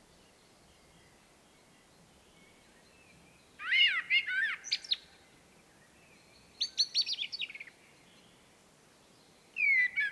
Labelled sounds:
Common Blackbird (Turdus merula)
- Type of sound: song